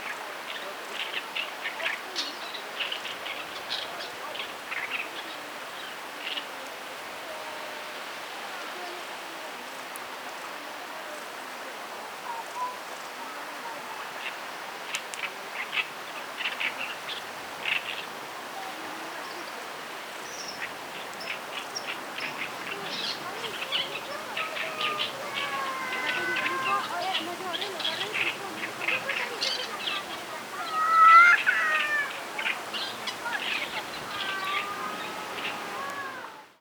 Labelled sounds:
Great Reed Warbler (Acrocephalus arundinaceus)
- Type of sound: song